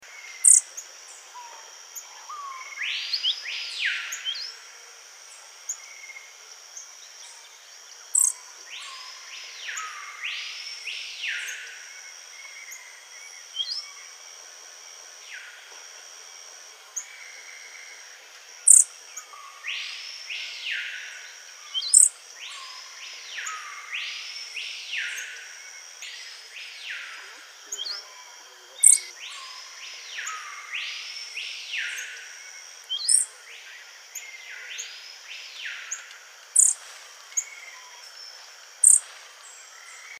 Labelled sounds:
Black-faced Dacnis (Dacnis lineata)
- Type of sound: call
- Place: Cristalino Jungle Lodge, MT, Brazil
- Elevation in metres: 250
- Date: 2009-10-02 07:30
- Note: two different calls types, from a male bird in the canopy. Recorded from the canopy tower